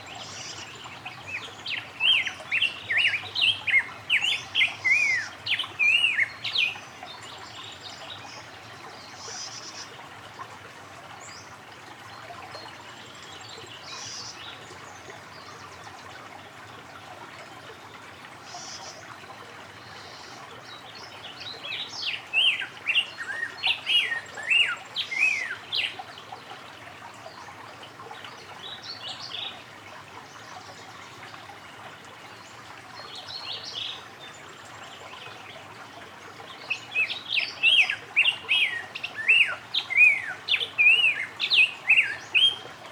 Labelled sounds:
Black-headed Grosbeak (Pheucticus melanocephalus)
- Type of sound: song